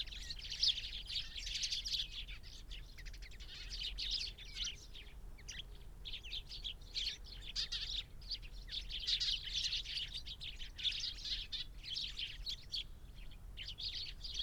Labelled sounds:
Eurasian Tree Sparrow (Passer montanus)
- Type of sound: call